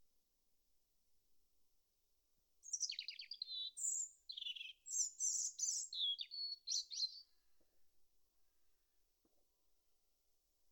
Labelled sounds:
European Robin (Erithacus rubecula)
- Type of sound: song